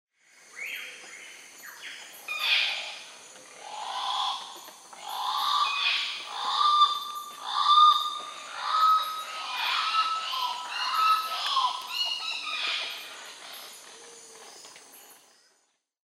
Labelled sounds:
Channel-billed Cuckoo (Scythrops novaehollandiae)
- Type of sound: call, song
- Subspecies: novaehollandiae
- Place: Near Bisiabru, Idam River, West Sepik Province, Papua New Guinea
- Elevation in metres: 70
- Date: 2017-12-08 07:10